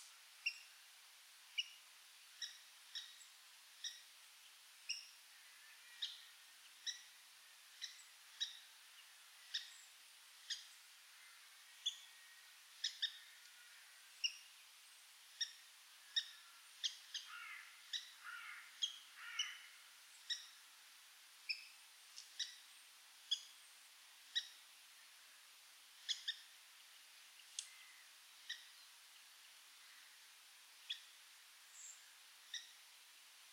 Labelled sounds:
Water Rail (Rallus aquaticus)
- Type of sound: call